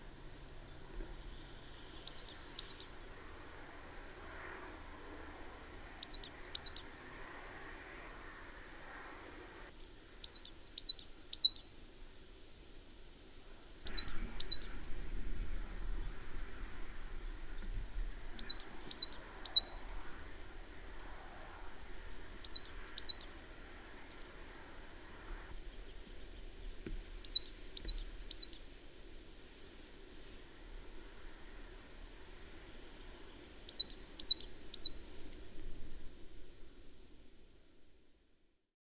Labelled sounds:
Coal Tit (Periparus ater)
- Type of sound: song